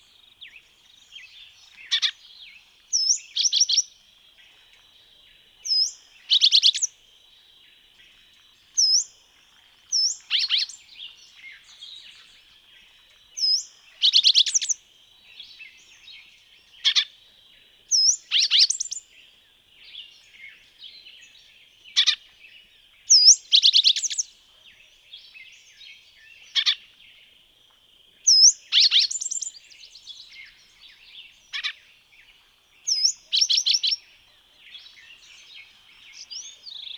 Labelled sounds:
Oaxaca Sparrow (Aimophila notosticta)
- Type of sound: dawn song